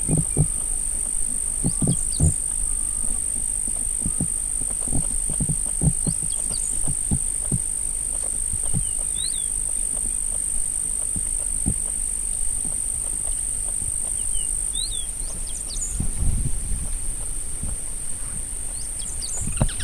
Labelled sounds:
Ibera Seedeater (Sporophila digiacomoi)
- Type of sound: song